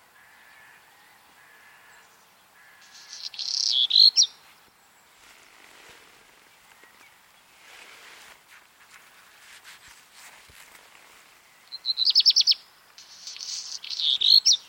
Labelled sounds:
Black Redstart (Phoenicurus ochruros)